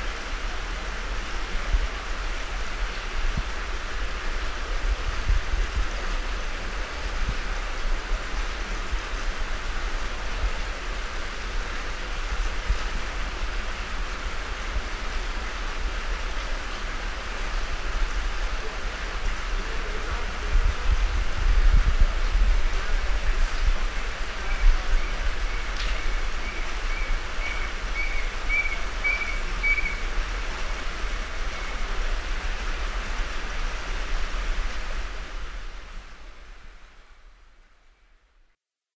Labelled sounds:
Eared Quetzal (Euptilotis neoxenus)